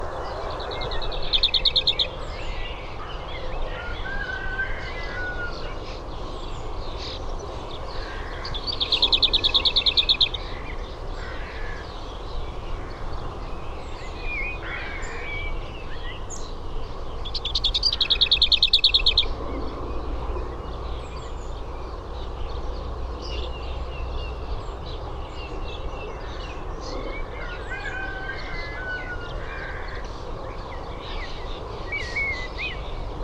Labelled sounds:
Lesser Whitethroat (Curruca curruca)
- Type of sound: song
- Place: Ireland (near Arklow), Wicklow, County Wicklow, Ireland
- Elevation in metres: 20
- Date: 2021-05-24 10:00